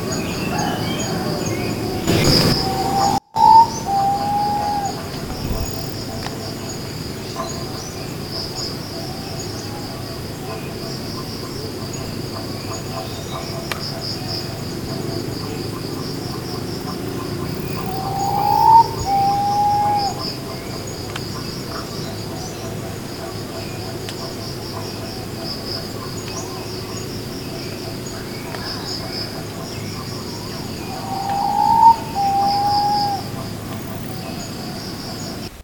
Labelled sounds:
Philippine Pitta (Erythropitta erythrogaster)
- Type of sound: song